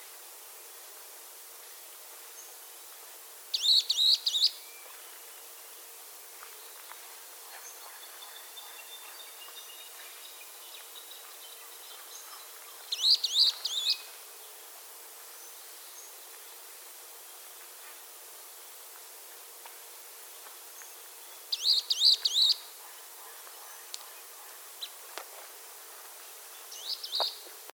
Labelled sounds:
Northern Tufted Flycatcher (Mitrephanes phaeocercus)
- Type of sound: call